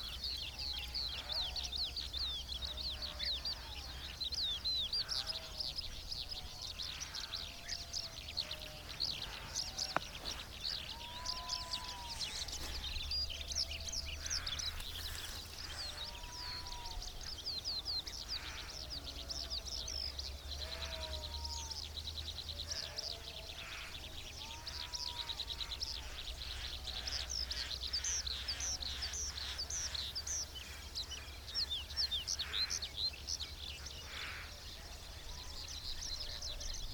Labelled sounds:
Oriental Skylark (Alauda gulgula)
- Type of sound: song